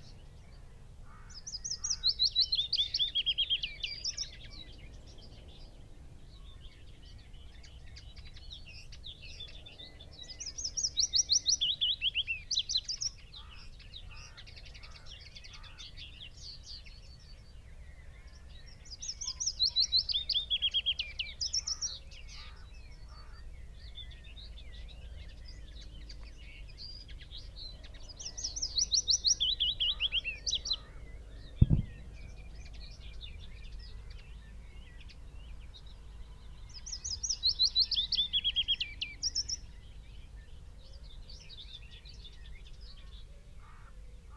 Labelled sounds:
Willow Warbler (Phylloscopus trochilus)
- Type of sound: song